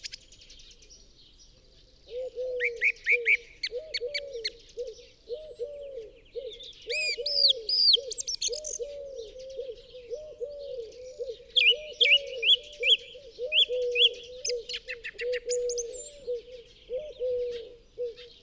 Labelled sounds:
Song Thrush (Turdus philomelos)
- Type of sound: song
- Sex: male
- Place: Ryedale District (near Helperthorpe), North Yorkshire, England, United Kingdom
- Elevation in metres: 80
- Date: 2014-04-13 06:08
- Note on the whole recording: Song thrush song soundscape... not filtered ... parabolic